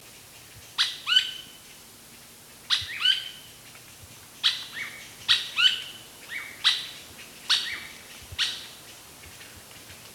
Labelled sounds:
White-eyed Foliage-gleaner (Automolus leucophthalmus)
- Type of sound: ID certainty 100%. (Archiv. tape 331 side B track 4 seq. A)